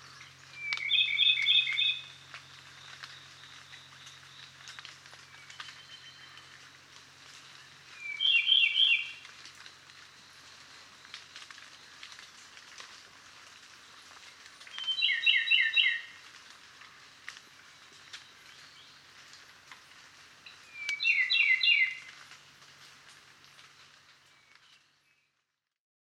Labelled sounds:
Ryukyu Robin (Larvivora komadori)
- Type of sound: song